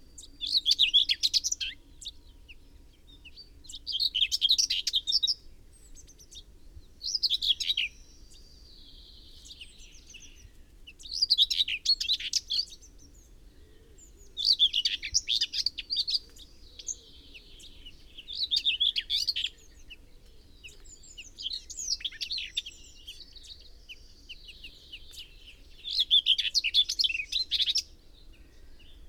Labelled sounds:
Common Whitethroat (Curruca communis)
- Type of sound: song